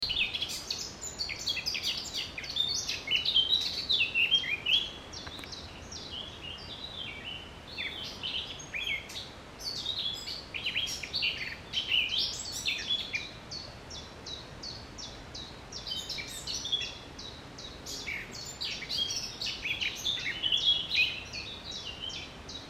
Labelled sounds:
Eurasian Blackcap (Sylvia atricapilla)
- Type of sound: song
- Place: Lütetsburg, Ostfriesland, Niedersachsen, Schloßpark Lütetsburg, Germany
- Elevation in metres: 10
- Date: 2014-06-09 17:48
- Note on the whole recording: park of Luetetsburg Castle, in Rhododendron